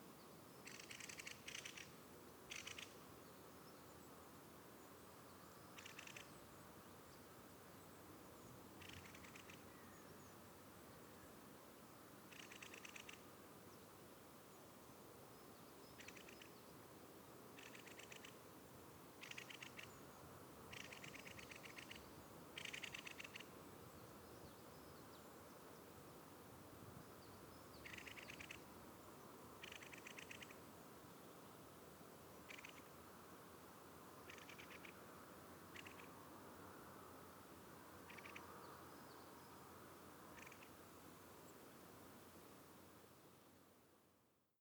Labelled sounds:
Mistle Thrush (Turdus viscivorus)
- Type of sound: alarm call